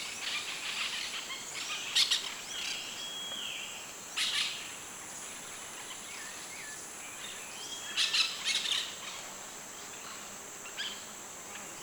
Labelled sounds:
Brown-throated Parakeet (Eupsittula pertinax)
- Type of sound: song